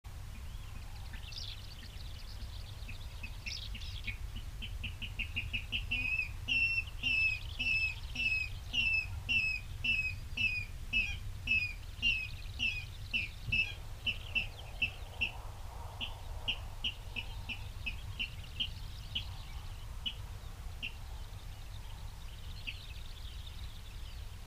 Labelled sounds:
Water Rail (Rallus aquaticus)
- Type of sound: call
- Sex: female, male
- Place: el planerón, belchite, zaragoza, aragón, Spain
- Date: 2017-04-24
- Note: Grabado en una pequeña charca rodeada de tarays situada en una estepa árida